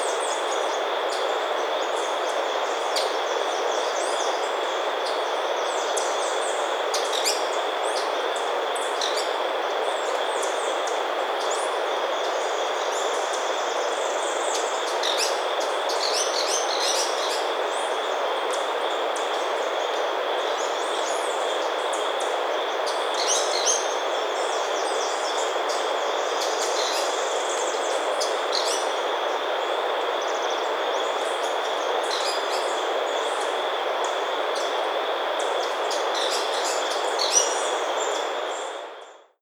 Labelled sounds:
Crested Ant Tanager (Habia cristata)
- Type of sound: call